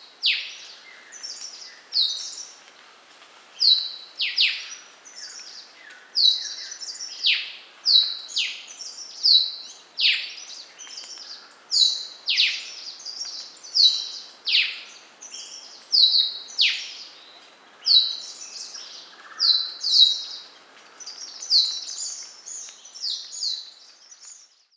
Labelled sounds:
Bornean Whistler (Pachycephala hypoxantha)
- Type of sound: song